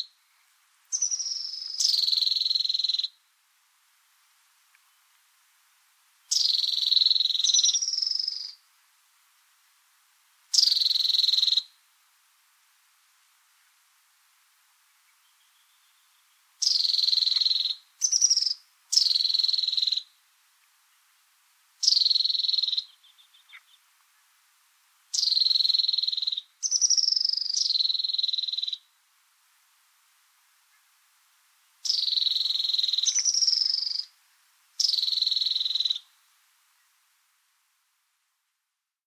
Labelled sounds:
Namaqua Warbler (Phragmacia substriata)